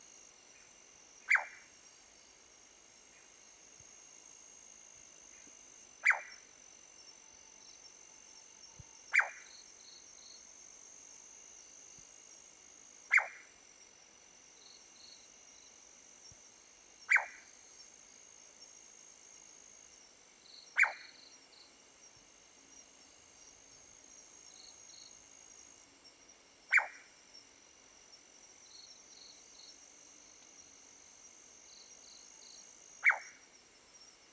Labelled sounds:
Mees's Nightjar (Caprimulgus meesi)
- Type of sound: song
- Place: Alor Island, Indonesia
- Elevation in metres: 800
- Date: 2013-10-30 19:45